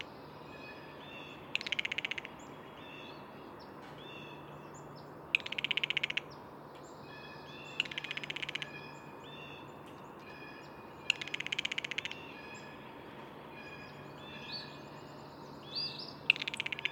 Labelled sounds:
Blue Jay (Cyanocitta cristata)
- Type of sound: call